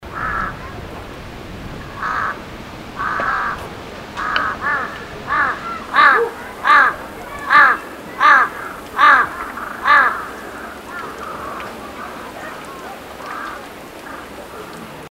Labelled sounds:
Large-billed Crow (Corvus macrorhynchos)
- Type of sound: call
- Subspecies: tibetosinensis
- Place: Nobding, Bhutan
- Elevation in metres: 2643
- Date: 2012-11-06 12:30
- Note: Possible split as Himalayan Crow